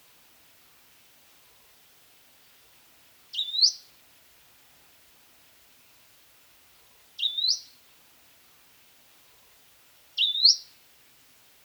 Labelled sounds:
Hutton's Vireo (Vireo huttoni)
- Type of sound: song